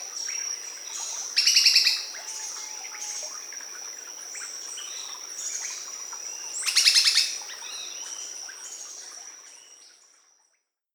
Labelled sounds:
Tschudi's Woodcreeper (Xiphorhynchus chunchotambo)
- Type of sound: call
- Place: Nuevo Mundo, Resguardo Indígena Jardín de la Sierra, Orito, Putumayo, Colombia
- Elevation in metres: 1200
- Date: 2019-01-03 15:30
- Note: Unseen bird with small mixed flock